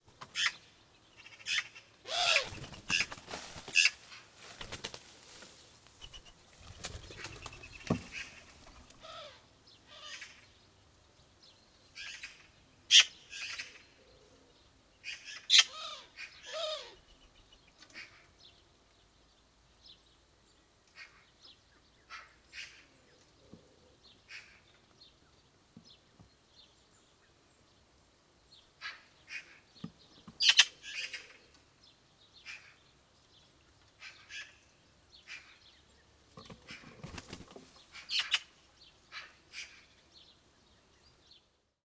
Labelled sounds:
Eurasian Magpie (Pica pica)
- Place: Arrondissement de Château-Chinon (Ville) (near Lormes), Nièvre, Bourgogne-Franche-Comté, France
- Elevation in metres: 280
- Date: 2023-08-19 06:30